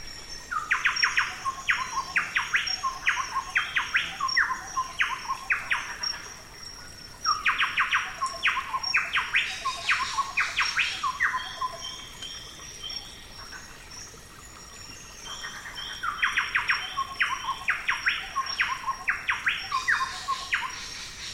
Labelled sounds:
Chowchilla (Orthonyx spaldingii)
- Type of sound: song
- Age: adult
- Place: Lake Eacham, Tablelands Regional, Queensland, Australia
- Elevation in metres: 750
- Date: 2020-02-29 06:00
- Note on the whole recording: No modification. A small group of Chowchillas were singing at dawn in the forest